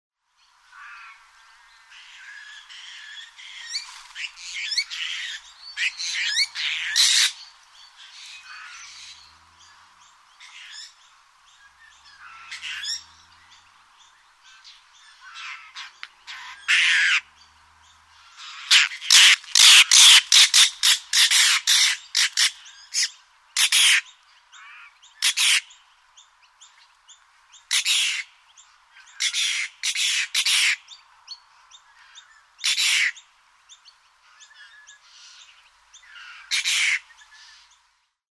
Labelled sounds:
Apostlebird (Struthidea cinerea)
- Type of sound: call
- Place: Sea Lake, Victoria, Australia
- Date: 2023-10-17 14:00